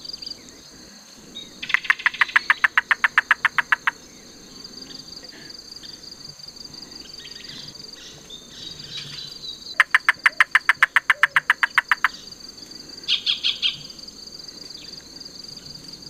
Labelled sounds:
Yellow-billed Cuckoo (Coccyzus americanus)
- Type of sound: call